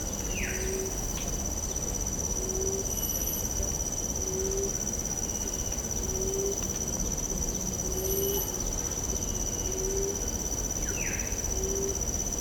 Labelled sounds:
Common Emerald Dove (Chalcophaps indica)
- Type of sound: song
- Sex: male, uncertain
- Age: adult, uncertain
- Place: Jelutong Tower, Central Catchment Nature Reserve, Singapore
- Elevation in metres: 30
- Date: 2021-06-05 10:40